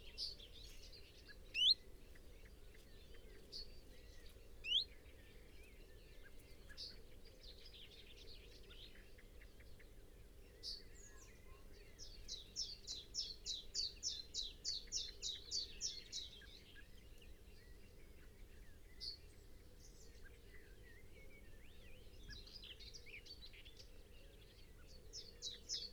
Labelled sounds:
Common Chiffchaff (Phylloscopus collybita)